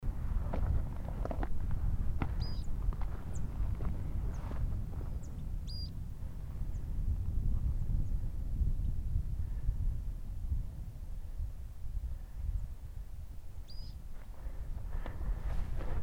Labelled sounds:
Straight-billed Earthcreeper (Ochetorhynchus ruficaudus)
- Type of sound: call
- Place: El Quemado, cuesta Ruta 52, Jujuy, Argentina
- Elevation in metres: 4200
- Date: 2012-02-14 13:00